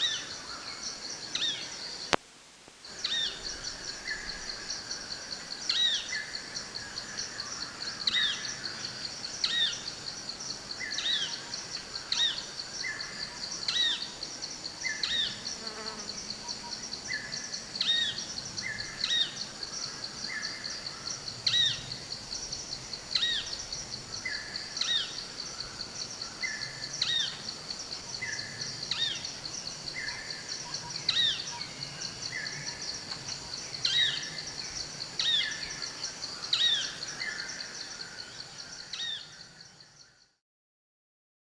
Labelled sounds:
Heart-spotted Woodpecker (Hemicircus canente)
- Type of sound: song